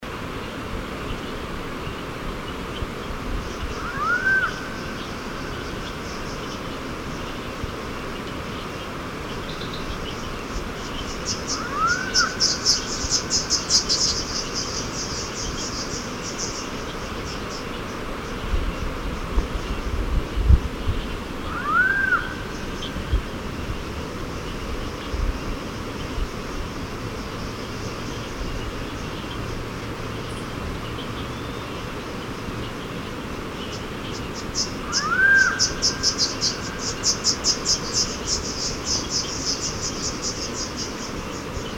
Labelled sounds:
Andean Potoo (Nyctibius maculosus)
- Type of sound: song
- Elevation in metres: 2100
- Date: 1991-09-23 20:05